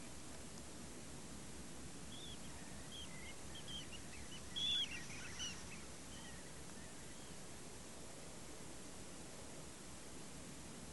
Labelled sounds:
Dunlin (Calidris alpina)
- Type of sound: nocturnal flight call
- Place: Tacumshin Lake (East End), County Wexford, Ireland
- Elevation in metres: 0
- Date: 2022-04-27 02:00